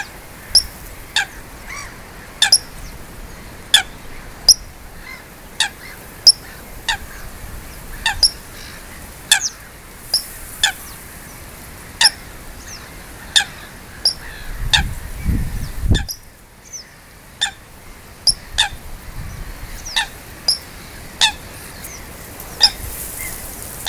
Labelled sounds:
Eurasian Coot (Fulica atra)